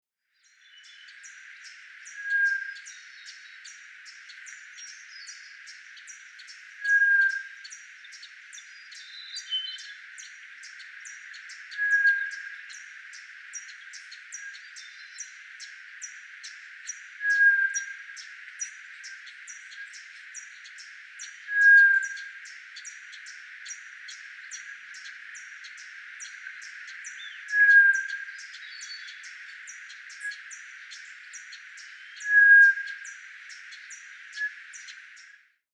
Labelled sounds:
Golden-browed Chlorophonia (Chlorophonia callophrys)
- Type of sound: call
- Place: Mirador de Quetzales, km70 Cerro de la Muerte, San José, Costa Rica
- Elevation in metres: 2750
- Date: 2010-03-18 06:35